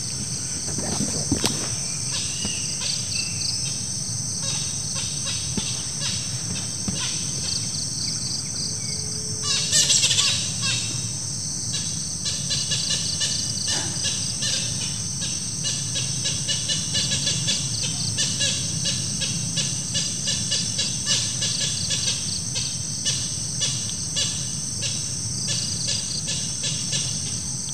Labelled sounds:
Luzon Hornbill (Penelopides manillae)
- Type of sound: call
- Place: Mount Makiling, Luzon, Philippines
- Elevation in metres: 1000
- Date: 2016-02-23 05:30
- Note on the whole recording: No significant modifications in the sound